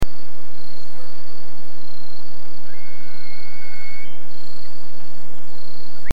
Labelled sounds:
Chaco Eagle (Buteogallus coronatus)
- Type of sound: call
- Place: Reserva Ecológica de Guapiaçu, RJ, Brazil
- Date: 2007-06-05 12:00